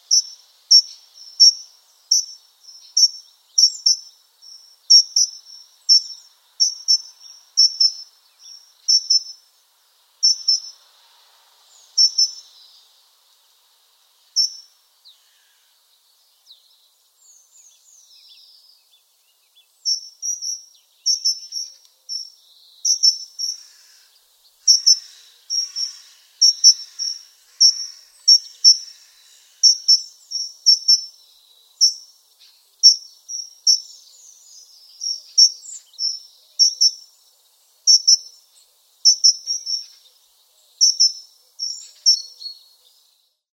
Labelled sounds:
Dunnock (Prunella modularis)
- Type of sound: call